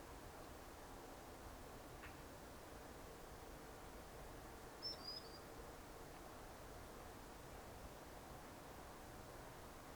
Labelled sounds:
Common Sandpiper (Actitis hypoleucos)
- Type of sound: nocturnal flight call
- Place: Minnertsga, Waadhoeke, Friesland, Netherlands
- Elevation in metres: 0
- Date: 2022-08-05 00:00